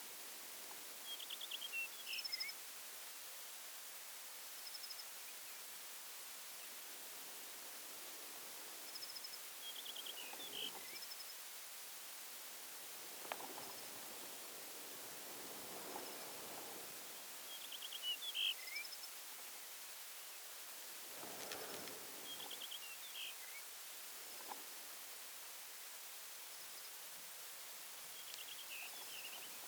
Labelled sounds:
Common Rock Thrush (Monticola saxatilis)
- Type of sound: song